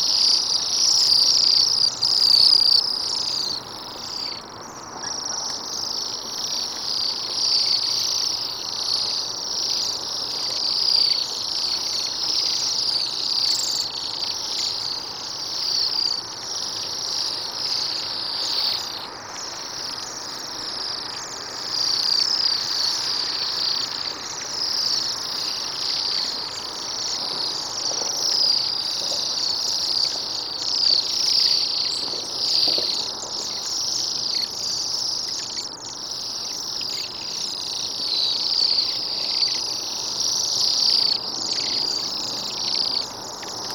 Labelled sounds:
Bohemian Waxwing (Bombycilla garrulus)